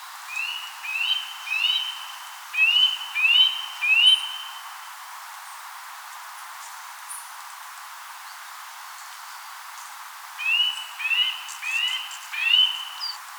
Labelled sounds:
Eurasian Nuthatch (Sitta europaea)
- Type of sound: call
- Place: Baikal Ringing Station, Tankhoy, Irkutsk, Russian Federation
- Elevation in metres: 440
- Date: 2018-05-30 15:12